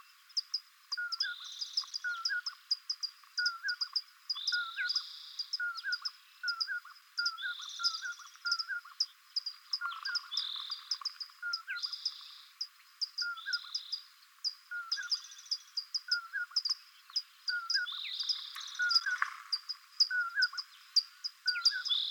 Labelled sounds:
California Towhee (Melozone crissalis)
- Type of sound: call